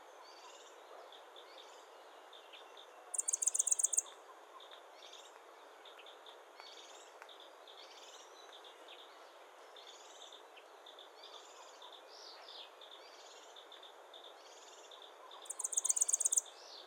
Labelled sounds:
Red Fody (Foudia madagascariensis)
- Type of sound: song